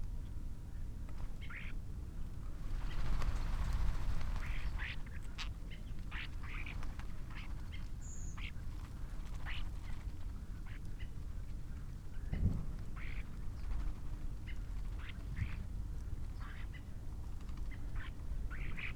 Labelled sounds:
Common Starling (Sturnus vulgaris)
- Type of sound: call, flight call
- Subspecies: vulgaris
- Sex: female, male
- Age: adult
- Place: Ryedale District (near West Lutton), North Yorkshire, England, United Kingdom
- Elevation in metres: 130
- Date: 2022-12-26 08:51
- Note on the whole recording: Starling call ... time edited unattended extended recording ... background noise ... starling flock foraging ... flying into tree when disturbed